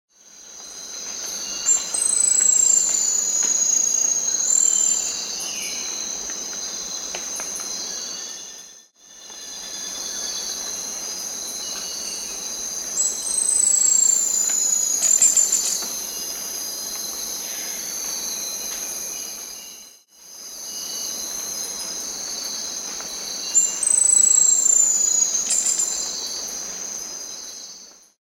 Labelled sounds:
Golden-crowned Spadebill (Platyrinchus coronatus)
- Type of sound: song
- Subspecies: superciliaris
- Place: Esmeraldas: Playa de Oro, village and vicinity, Río Santiago, Ecuador
- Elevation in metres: 300
- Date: 2000-03-27